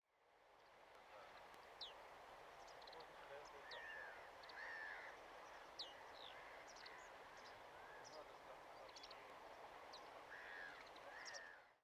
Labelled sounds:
Lapland Longspur (Calcarius lapponicus)
- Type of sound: call
- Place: Ottenby, Öland, Sweden
- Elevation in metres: 0
- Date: 2023-09-10 10:00